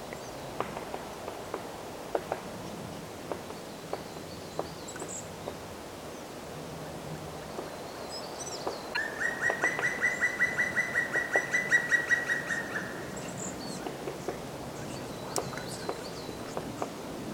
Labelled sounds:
Black Woodpecker (Dryocopus martius)
- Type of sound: call